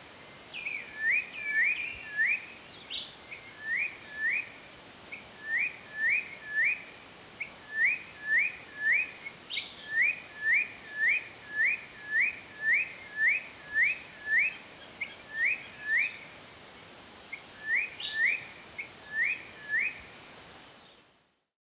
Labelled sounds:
Olive Bushshrike (Chlorophoneus olivaceus)
- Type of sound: song